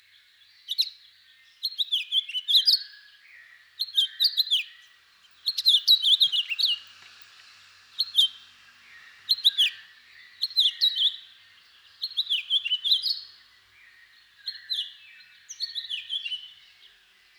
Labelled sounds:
House Finch (Haemorhous mexicanus)
- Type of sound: song
- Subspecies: roseipectus
- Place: MEX, Oax, oaxaca Jardin Botanico, Mexico
- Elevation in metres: 1600
- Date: 2021-05-30 06:30